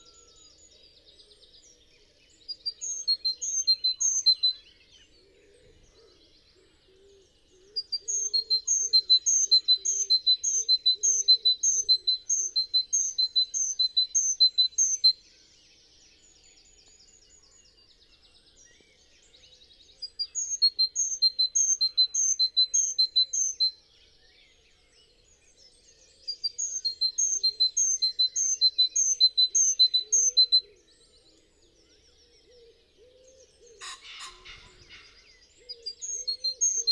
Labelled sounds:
Great Tit (Parus major)
- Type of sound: song
- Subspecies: newtoni
- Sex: male
- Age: adult
- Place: Ryedale District, (near Helperthorpe), North Yorkshire, England, United Kingdom
- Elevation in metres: 80
- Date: 2020-04-26 05:24
- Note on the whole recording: Great tit song ... dpa 4060s in parabolic to MixPre3 ... not edited ... background noise